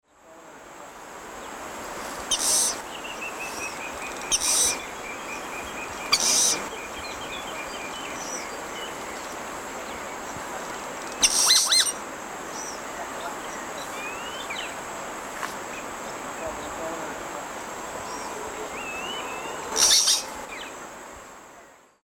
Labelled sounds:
Yellow-rumped Cacique (Cacicus cela)
- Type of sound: call
- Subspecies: flavicrissus
- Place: Guayas: Laguna El Canclón, Ecuador
- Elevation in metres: 10
- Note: Moore et al. 2013: Bird Sounds of Ecuador DVD At a nesting colony. Edited